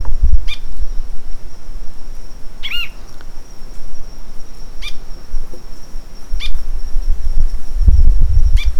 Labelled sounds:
Blue-naped Chlorophonia (Chlorophonia cyanea)
- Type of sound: call
- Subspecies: cyanea
- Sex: male
- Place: San Ignacio, Misiones, Argentina
- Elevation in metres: 100
- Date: 2015-05-01 09:30
- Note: Dos individuos forrajeando en las copas a gran altura, uno de ellos vocalizando notas como llamado o contacto